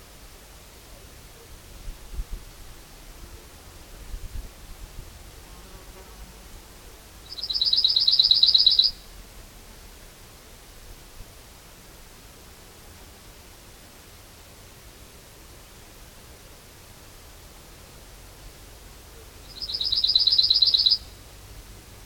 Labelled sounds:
Cirl Bunting (Emberiza cirlus)
- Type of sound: song